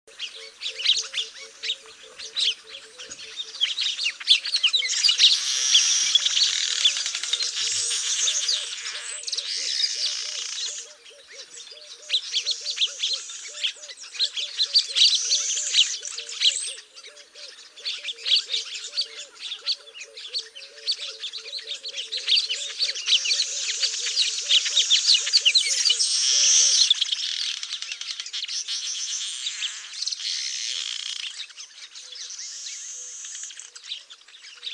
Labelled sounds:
Vieillot's Black Weaver (Ploceus nigerrimus)
- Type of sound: song
- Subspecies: castaneofuscus
- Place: 2.5km NNE of Odumase Abrafo, Ghana
- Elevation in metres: 190
- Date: 2016-01-15 16:00